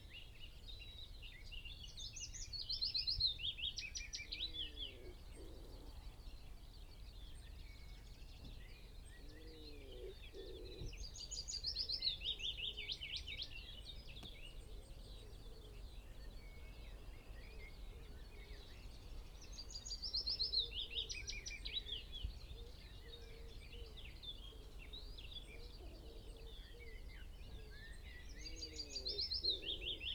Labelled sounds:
Willow Warbler (Phylloscopus trochilus)
- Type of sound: song